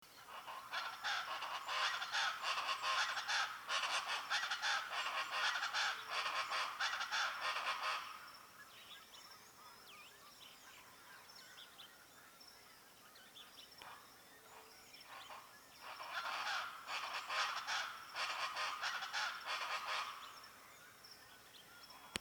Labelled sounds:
Chaco Chachalaca (Ortalis canicollis)
- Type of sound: call
- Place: Bonito, MS. Serra da Bodoquena, Brazil
- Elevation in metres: 340
- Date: 2012-10-05 07:00
- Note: A group of about 5 individuals in a tree about 50 meters away